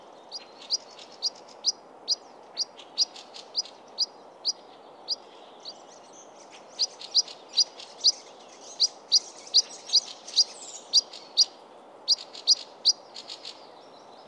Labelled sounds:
European Pied Flycatcher (Ficedula hypoleuca)
- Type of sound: call
- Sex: male
- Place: Baggböle, Umeå, Västerbottens län, Sweden
- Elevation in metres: 10
- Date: 2017-05-22 08:00